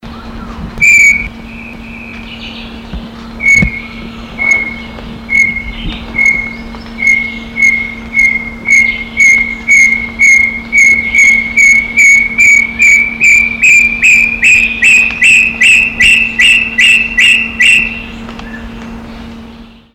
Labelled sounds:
Brown Tinamou (Crypturellus obsoletus)
- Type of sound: song
- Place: Serra do Mar State Park. Cunha, Brazil
- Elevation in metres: 1100
- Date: 2004-10-01 09:00